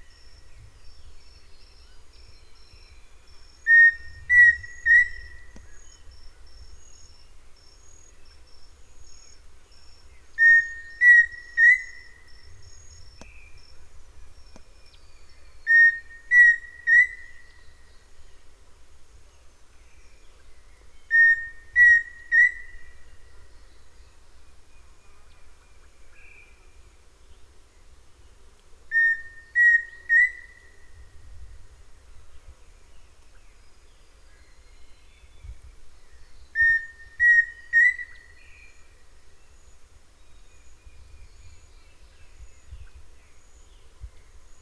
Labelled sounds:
Pheasant Cuckoo (Dromococcyx phasianellus)
- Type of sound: song